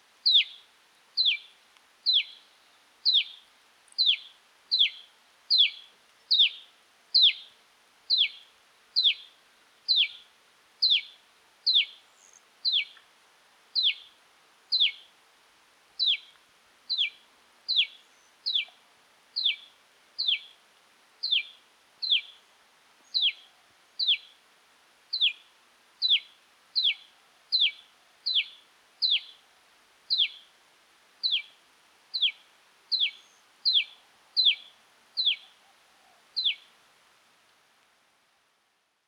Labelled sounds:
Common Tailorbird (Orthotomus sutorius)
- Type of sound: song